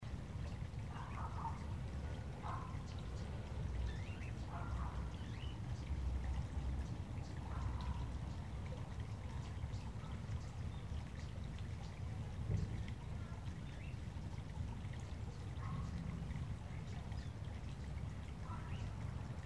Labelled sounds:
Cockatiel (Nymphicus hollandicus)
- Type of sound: call
- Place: San Diego, San Diego County, California, United States
- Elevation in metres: 150
- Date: 2018-12-26 10:00
- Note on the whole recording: Request help on id the source of the sound in the recording. This recording is presumably of a bird (never seen). It was recorded across a small creek from about 20 meters away. There is a small slope on that side of the creek which is about 10 meters high and covered with undergrowth and bushy trees. On the top of the slope are backyards of residential houses. The source of the sound was estimated at the edge of the slope top and backyards. The sound was on and off for about 50 minutes while we were there and very monotonous, except that occasionally it got suddenly louder as if responding to the onset of some noises (such as firing up of a leaf blower). This kind of slightly whiny and slightly gurgling whistle-like sound seems to have some quality of calls of a Song Sparrow or a Spotted Towhee, but to our ears distinctive enough to be a different species. Some background road noises, along with calls of Song Sparrow, Anna's Hummingbird, Common Yellowthroat, House Finch, etc